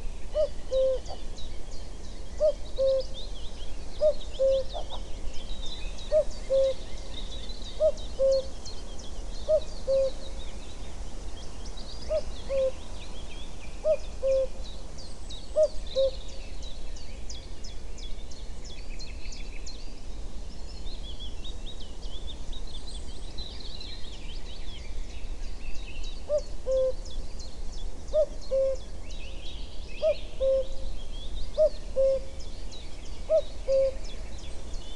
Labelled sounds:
Common Cuckoo (Cuculus canorus)